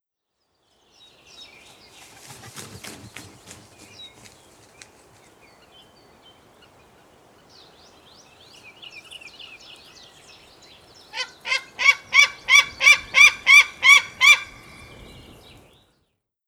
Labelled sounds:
White-tailed Eagle (Haliaeetus albicilla)
- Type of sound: call, wing beats
- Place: Fårskäret, Nordmaling Municipality, Västerbottens län, Sweden
- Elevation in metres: 0
- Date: 2021-05-14 07:30